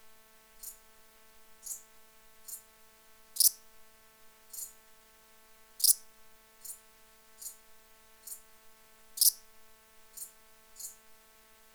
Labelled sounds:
Psorodonotus specularis